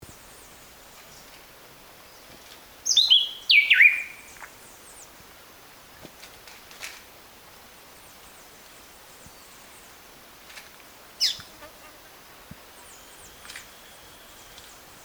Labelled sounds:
Superciliated Wren (Cantorchilus superciliaris)
- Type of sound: song
- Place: Colibri Trail, Rio Ayampe Reserve, Manabí Province, Ecuador
- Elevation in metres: 30
- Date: 2017-12-10 09:00
- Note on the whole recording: About 25ft away in scrubby vegetation on edge of dry forest